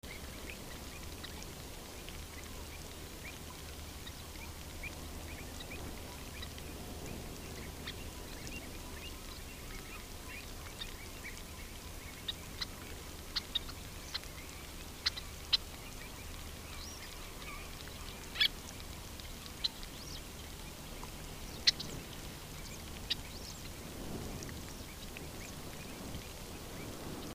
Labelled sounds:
Little Tern (Sternula albifrons)
- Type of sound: flight call
- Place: salinas de bonanza, sanlúcar de barrameda, cádiz, andalucía, Spain
- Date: 2016-06-18
- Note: Grabado en una zona de pesca. Es una tabla de salina cerca de una estación de bombeo la cual, al funcionar, mueve muchos pequeños animalillos a la superficie que las aves aprovechan para darse un banquete